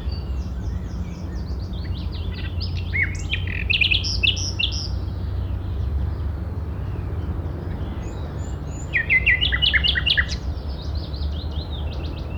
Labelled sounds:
Common Nightingale (Luscinia megarhynchos)
- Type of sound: song